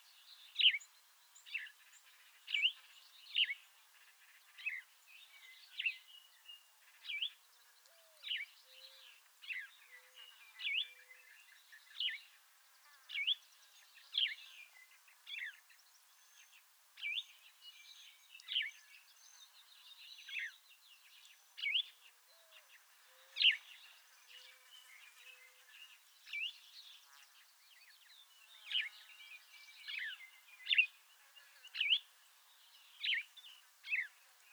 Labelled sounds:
Grey Vireo (Vireo vicinior)
- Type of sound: song